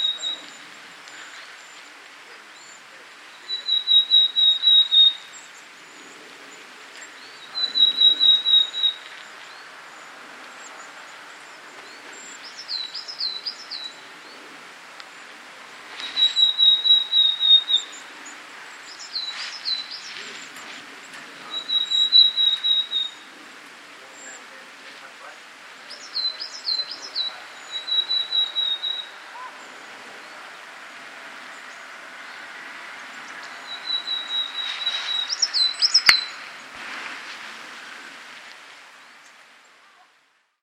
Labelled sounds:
Willow Tit (Poecile montanus)
- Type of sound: song